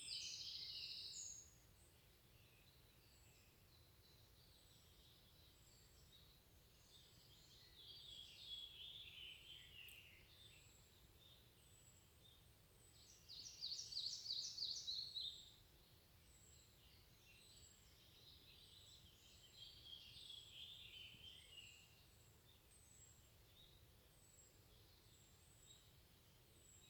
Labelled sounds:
Red-breasted Flycatcher (Ficedula parva)
- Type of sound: song